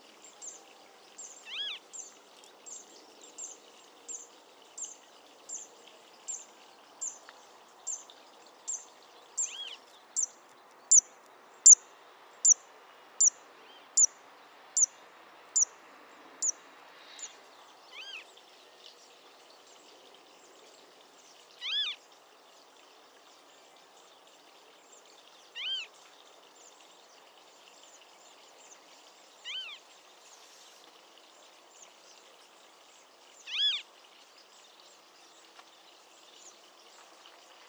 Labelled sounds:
Western Marsh Harrier (Circus aeruginosus)
- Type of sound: song